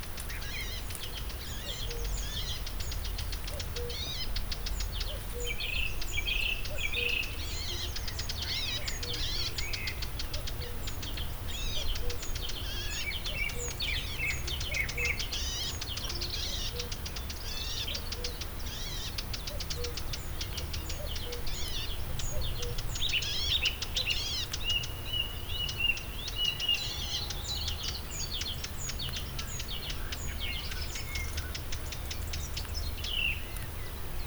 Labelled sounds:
Eurasian Blackcap (Sylvia atricapilla)
- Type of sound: alarm call
- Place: Trento, Trentino, Trentino-Alto Adige, Italy
- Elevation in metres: 700
- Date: 2020-04-12 09:30